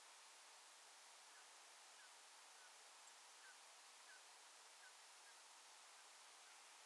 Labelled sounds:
Common Scoter (Melanitta nigra)
- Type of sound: nocturnal flight call
- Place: Osona (near Prats de Lluçanès), Barcelona, Catalunya, Spain
- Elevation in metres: 700
- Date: 2021-10-18 02:14